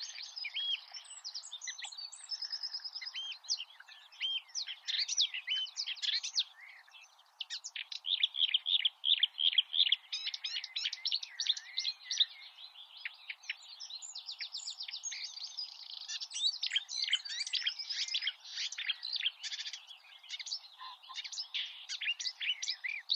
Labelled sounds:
Marsh Warbler (Acrocephalus palustris)
- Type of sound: song